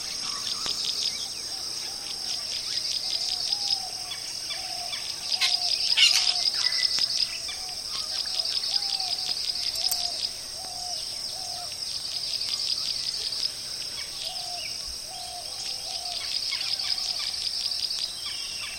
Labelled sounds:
Plain Prinia (Prinia inornata)
- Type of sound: song
- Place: Palm Garden Hotel, Anuradhapura, North Central Province, Sri Lanka
- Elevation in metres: 110
- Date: 2014-12-09 07:30